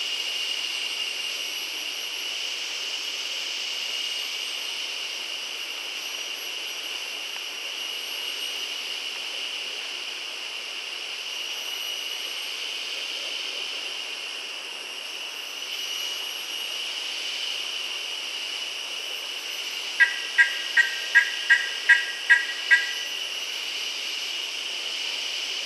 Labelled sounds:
Greater Racket-tailed Drongo (Dicrurus paradiseus)
- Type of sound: song